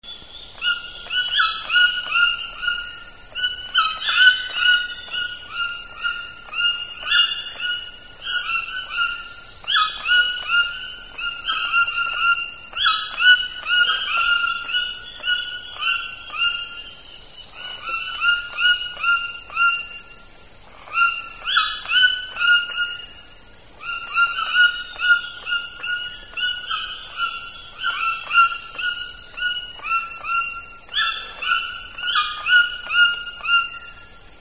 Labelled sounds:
White-throated Toucan (Ramphastos tucanus)
- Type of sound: song
- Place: Serranía Pilón, Pilón Lajas Biosphere Reserve, Beni, Bolivia
- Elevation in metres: 350
- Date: 1997-04-10 9:17
- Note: About seven birds. At 705 m. LNS #88009. Recording shortened for web